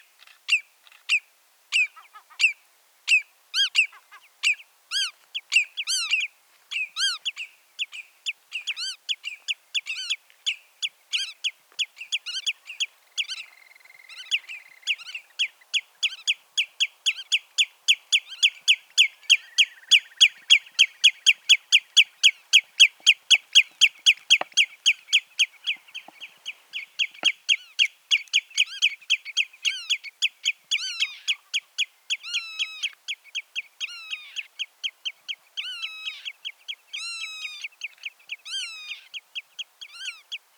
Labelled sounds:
Black-tailed Godwit (Limosa limosa)
- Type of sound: alarm call, call, flight call
- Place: Western Region, Iceland
- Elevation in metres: 20
- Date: 2018-07-14 05:00